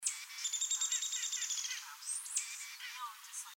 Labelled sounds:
Downy Woodpecker (Dryobates pubescens)
- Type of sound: call
- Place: Hawk Woods Nature Center, Oakland County, Michigan, United States
- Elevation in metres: 280
- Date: 2016-02-13 08:30